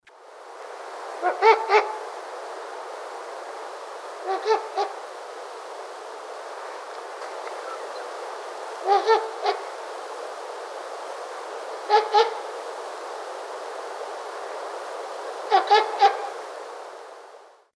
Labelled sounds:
Great Horned Owl (Bubo virginianus)
- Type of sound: call
- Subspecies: nigrescens
- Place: Azuay: Cajas NP (high), Ecuador
- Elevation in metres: 3900